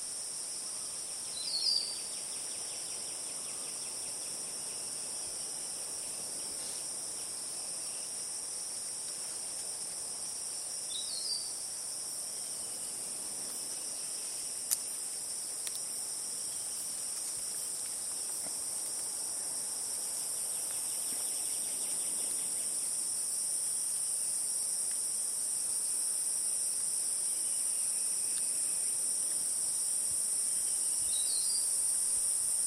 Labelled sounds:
Wallacean Cuckooshrike (Coracina personata)
- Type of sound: call